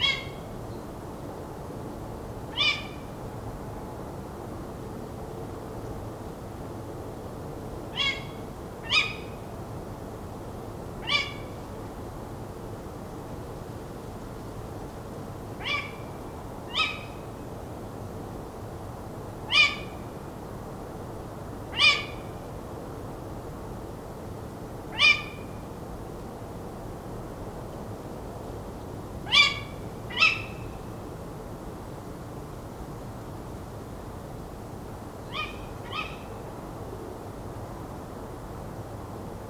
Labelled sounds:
Tawny Owl (Strix aluco)
- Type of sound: call